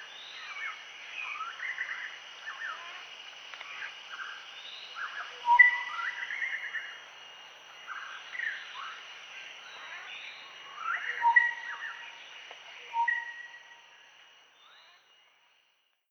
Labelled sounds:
Malayan Black Magpie (Platysmurus leucopterus)
- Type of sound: call